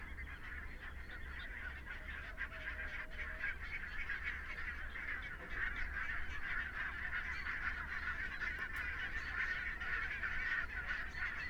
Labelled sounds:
Barnacle Goose (Branta leucopsis)
- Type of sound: call, flight call
- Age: adult
- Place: Ruthwell, Dumfries and Galloway, Scotland, United Kingdom
- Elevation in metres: 10
- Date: 2022-02-02 08:17
- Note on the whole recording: Barnacle geese ... dpa 4060s in parabolic to MixPre3 ... not edited ... background noise